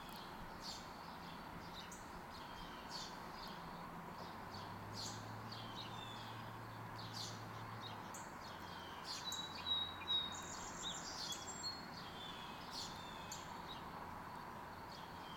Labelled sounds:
Song Sparrow (Melospiza melodia)
- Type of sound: song